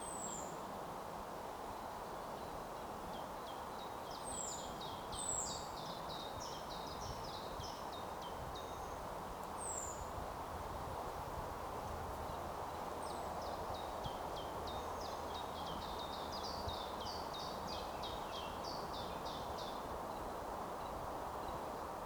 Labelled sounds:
Common Blackbird (Turdus merula)
- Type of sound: alarm to A. nisus